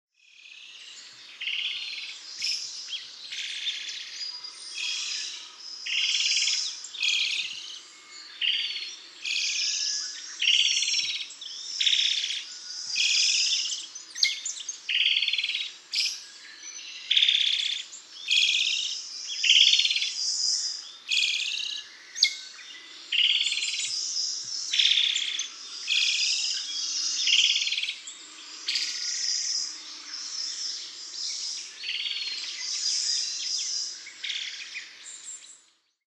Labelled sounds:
Izu Thrush (Turdus celaenops)